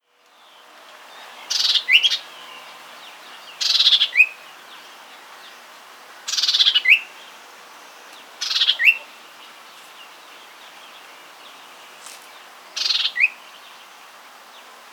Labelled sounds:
Common Iora (Aegithina tiphia)
- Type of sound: call
- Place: Thai Samakkhi Village, Amphoe Wang Nam Khiao, Chang Wat Nakhon Ratchasima, Thailand
- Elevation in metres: 440
- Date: 2020-09-06 11:27